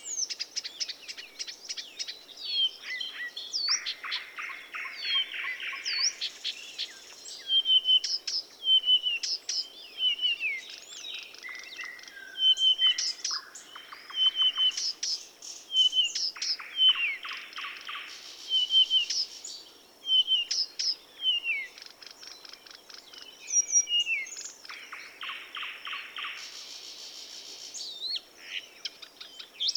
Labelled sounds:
Blyth's Reed Warbler (Acrocephalus dumetorum)